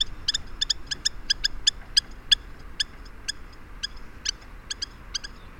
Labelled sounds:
Spur-winged Lapwing (Vanellus spinosus)
- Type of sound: alarm call, flight call
- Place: Hof HaCarmel (near Atlit), Hadera, Haifa District, Israel
- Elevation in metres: 0
- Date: 2019-03-24 17:30